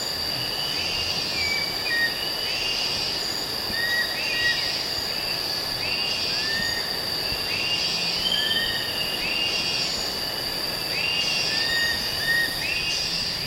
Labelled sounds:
Changeable Hawk-Eagle (Nisaetus cirrhatus)
- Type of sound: flight call
- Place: Carita, Kabupaten Pandeglang, Banten, Indonesia
- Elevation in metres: 10
- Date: 2015-05-16 10:30
- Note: Couple (dark morph) soaring above the forest